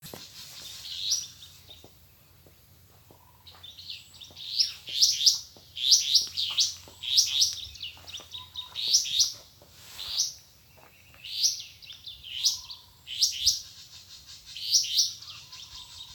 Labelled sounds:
Paperbark Flycatcher (Myiagra nana)
- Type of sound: call
- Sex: male
- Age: adult
- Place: Rum Jungle, Coomalie Shire, Northern Territory, Australia
- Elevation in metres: 90
- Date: 2021-08-21 08:44